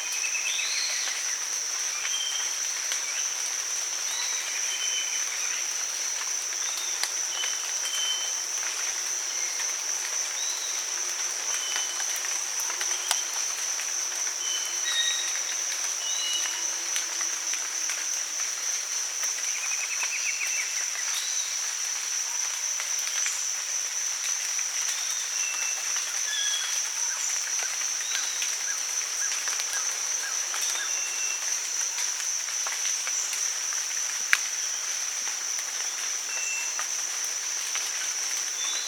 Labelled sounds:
Tschudi's Woodcreeper (Xiphorhynchus chunchotambo)
- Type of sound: call